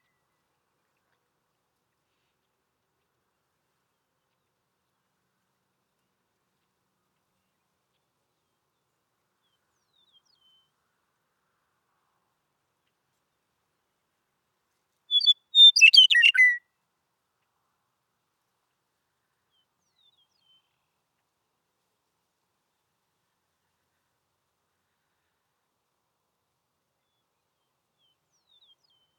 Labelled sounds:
Western Meadowlark (Sturnella neglecta)
- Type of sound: song